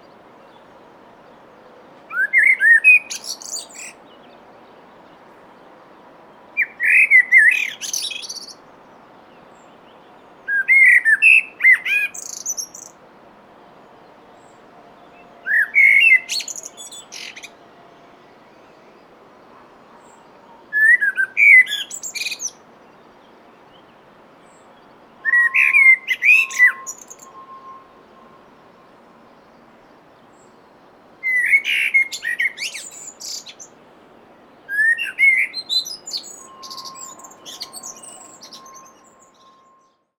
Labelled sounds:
Common Blackbird (Turdus merula)
- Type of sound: song